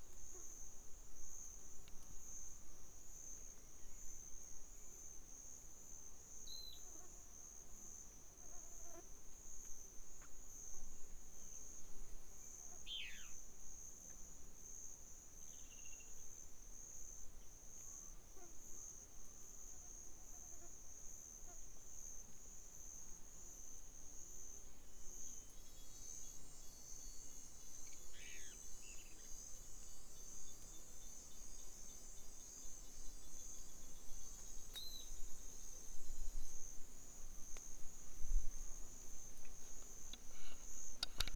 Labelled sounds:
Rufous Casiornis (Casiornis rufus)
- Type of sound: song
- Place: Campos de Júlio, State of Mato Grosso, Brazil
- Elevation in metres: 460
- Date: 2022-10-24 08:30
- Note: cf